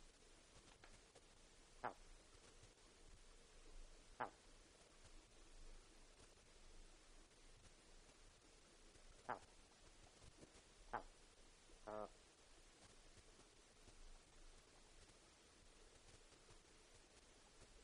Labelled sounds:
Willow Ptarmigan (Lagopus lagopus)
- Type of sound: call